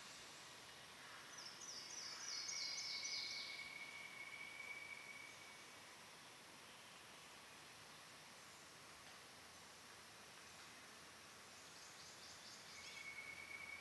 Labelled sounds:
Prothonotary Warbler (Protonotaria citrea)